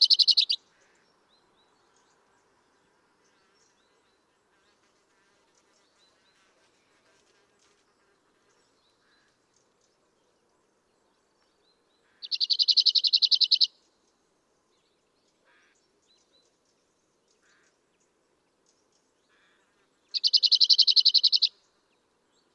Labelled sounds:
Cirl Bunting (Emberiza cirlus)
- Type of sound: song